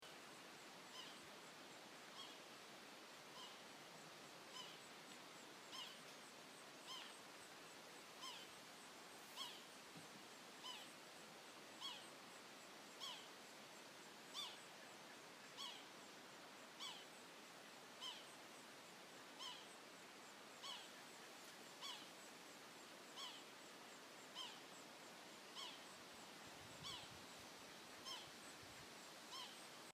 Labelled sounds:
Red-naped Sapsucker (Sphyrapicus nuchalis)
- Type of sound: call
- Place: Columbine Campground vicinity, Nye County, Nevada, United States
- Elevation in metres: 2600
- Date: 2015-07-06 14:00
- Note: This bird was perched on the edge of the nest cavity with multiple nestlings begging inside and called like this over and over for probably 2 straight minutes. My guess is that she was trying to coax the nestlings out of the nest as they were starting to get pretty big but was unsuccessful. I was probably 25ft away. Possibly due to the location right in the middle of the campsite these birds were totally unconcerned by our presence